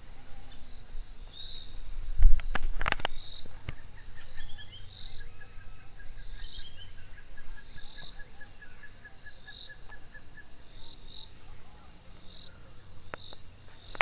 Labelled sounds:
Grey-headed Kite (Leptodon cayanensis)
- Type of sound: song